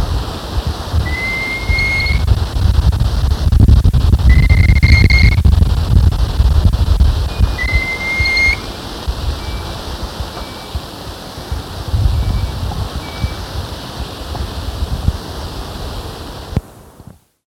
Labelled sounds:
Bicolored Antpitta (Grallaria rufocinerea)